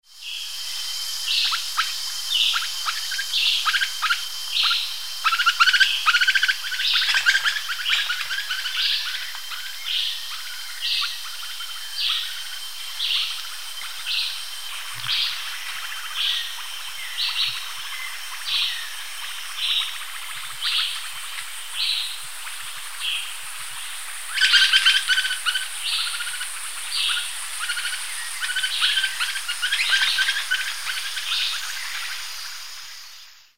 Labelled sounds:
Spot-winged Wood Quail (Odontophorus capueira)
- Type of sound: song
- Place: PP Cruce Caballero, Misiones, Argentina
- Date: 1989-12-15